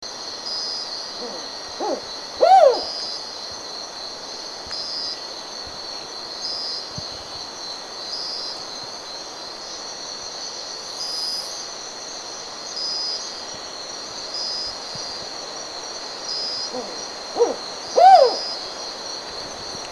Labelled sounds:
Black-and-white Owl (Strix nigrolineata)
- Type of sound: song
- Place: Arenal Observatory Lodge, Fortuna, Costa Rica
- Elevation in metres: 260
- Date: 2013-02-07 21:00